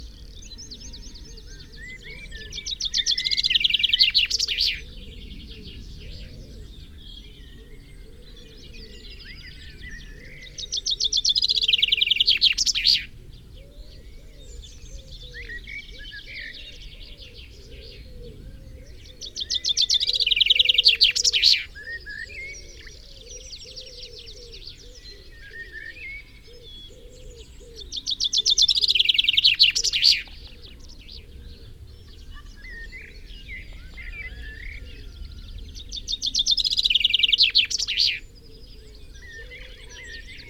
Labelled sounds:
Common Chaffinch (Fringilla coelebs)
- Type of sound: song
- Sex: male
- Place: Ryedale District (near Helperthorpe), North Yorkshire, England, United Kingdom
- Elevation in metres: 80
- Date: 2012-04-25 05:25
- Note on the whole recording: Chaffinch soundscape ... not filtered ... parabolic ... aeroplane rumblings